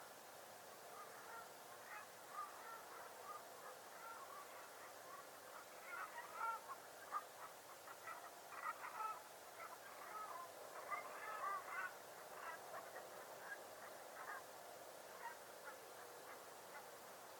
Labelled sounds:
Brant Goose (Branta bernicla)
- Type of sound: flight call
- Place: Joué-l'Abbé, Sarthe, Pays de la Loire, France
- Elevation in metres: 70
- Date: 2021-03-24 03:00